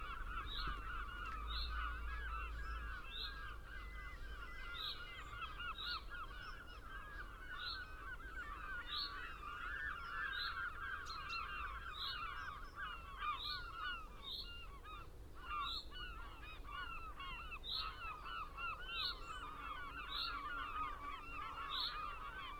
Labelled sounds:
European Herring Gull (Larus argentatus)
- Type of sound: call, flight call
- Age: adult
- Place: Ryedale District, (near West Lutton), North Yorkshire, England, United Kingdom
- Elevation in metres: 90
- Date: 2020-03-20 07:05
- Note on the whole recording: Herring gull call ... dpa 4060s in parabolic to MixPre3 ... not filtered ... background noise